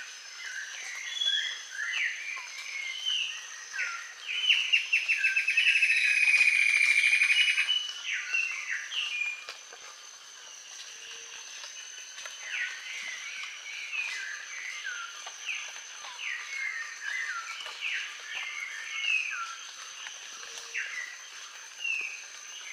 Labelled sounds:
Straight-billed Woodcreeper (Dendroplex picus)